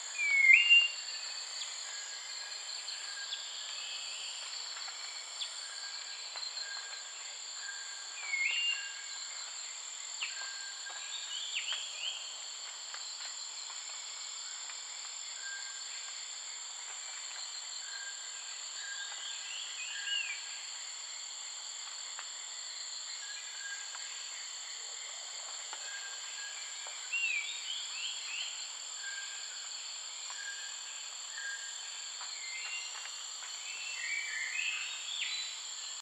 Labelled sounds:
Mangrove Whistler (Pachycephala cinerea)